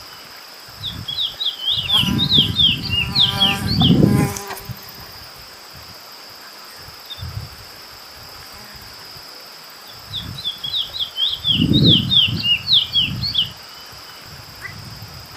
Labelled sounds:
Chestnut-bellied Seed Finch (Sporophila angolensis)
- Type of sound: song
- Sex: male
- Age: adult
- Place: Chapadão do Céu, Chapadão do Céu, Goiás, Brazil
- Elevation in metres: 850
- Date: 2019-11-15 8:25